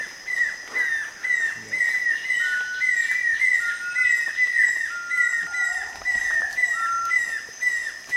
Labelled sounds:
Black-throated Wren-Babbler (Turdinus atrigularis)
- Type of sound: call, song
- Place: Sabah; Danum Valley Conservation Area, Malaysia
- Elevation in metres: 550
- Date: 2018-02-23 07:00